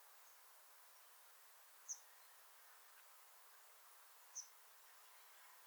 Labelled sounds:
Yellowhammer (Emberiza citrinella)
- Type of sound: flight call
- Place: Arnhem, Arnhem, Gelderland, Netherlands
- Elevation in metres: 40
- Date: 2016-09-13 07:09